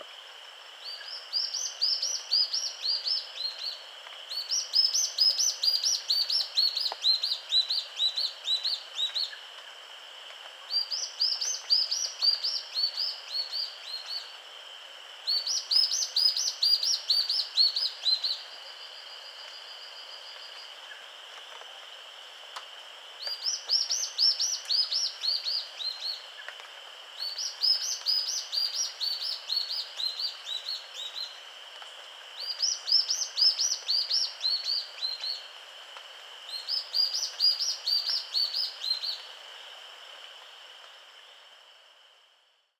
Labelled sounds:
Spot-backed Antbird (Hylophylax naevius)
- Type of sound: duet
- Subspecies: theresae
- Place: Maycu NR, Zamora Chinchipe, Ecuador
- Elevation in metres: 1000
- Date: 2022-02-17 08:00